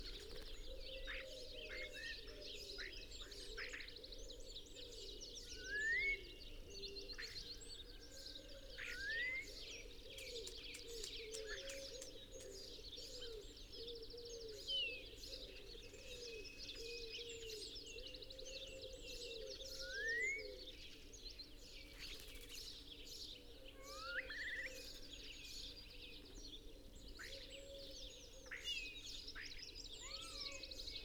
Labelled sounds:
Common Starling (Sturnus vulgaris)
- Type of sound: call
- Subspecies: vulgaris
- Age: adult
- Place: Ryedale District (near Helperthorpe), North Yorkshire, England, United Kingdom
- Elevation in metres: 80
- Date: 2020-05-30 06:08